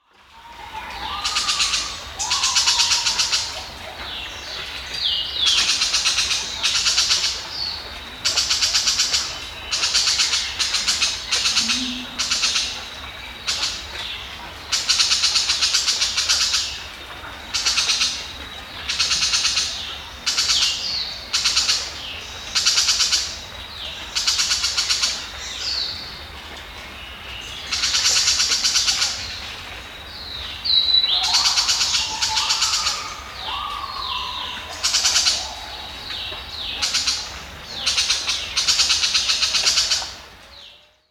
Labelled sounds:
Brown Shrike (Lanius cristatus)
- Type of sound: call
- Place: Phu Khieo Wildlife Sanctuary, Thailand
- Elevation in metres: 850
- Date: 2017-12-06 08:00